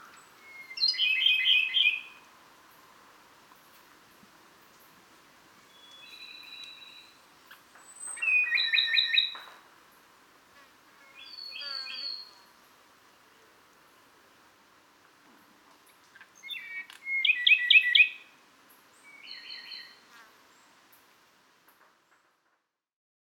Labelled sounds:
Ryukyu Robin (Larvivora komadori)
- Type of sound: song